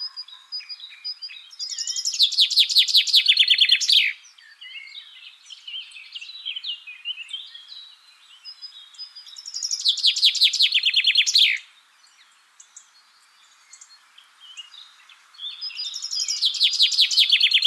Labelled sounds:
Common Chaffinch (Fringilla coelebs)
- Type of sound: song